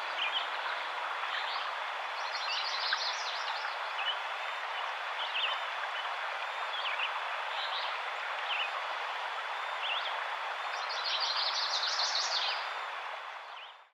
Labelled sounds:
Chestnut-sided Warbler (Setophaga pensylvanica)